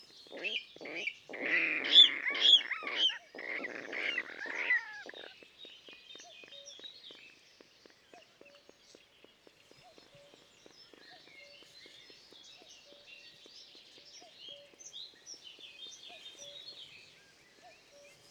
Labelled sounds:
Water Rail (Rallus aquaticus)
- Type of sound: call, drumming, song
- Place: Les Bréviaires, Yvelines, Île-de-France, France
- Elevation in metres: 170
- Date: 2020-05-24 06:00